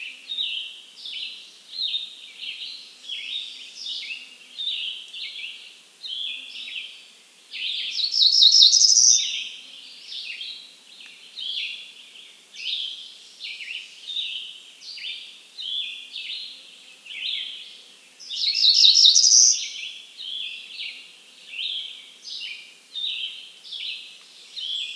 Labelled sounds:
Cerulean Warbler (Setophaga cerulea)
- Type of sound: song